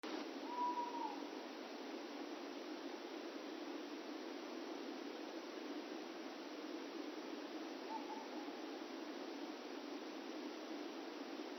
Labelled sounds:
Tawny Owl (Strix aluco)
- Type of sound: call
- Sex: male
- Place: augsburg-siebentischwald-ehem. behringer hof, Germany
- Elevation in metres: 500
- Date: 2016-12-14
- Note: in mixed forest -- sound was trapped -: "habi-2"